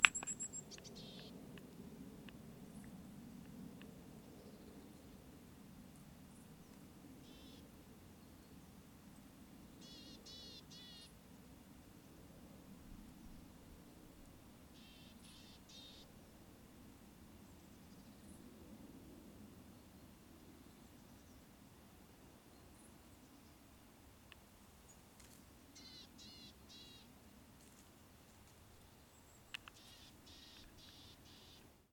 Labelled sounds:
Willow Tit (Poecile montanus)
- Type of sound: call
- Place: Kallvik, Helsinki, Uusimaa, Finland
- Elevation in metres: 0
- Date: 2019-09-27 11:55